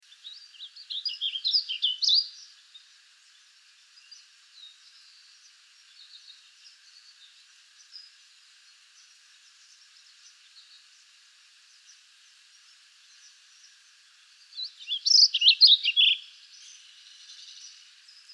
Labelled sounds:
Warbling Vireo (Vireo gilvus)
- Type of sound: song
- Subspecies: swainsoni
- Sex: male
- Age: adult
- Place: Mike's Sky Rancho, Sierra San Pedro Martir, Baja California, Mexico
- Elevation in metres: 1200
- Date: 2021-05-17 18:25
- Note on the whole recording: thought to be a local breeder, but could be a migrant (multiple birds here were acting like local breeders); singing from high in a 12 m willow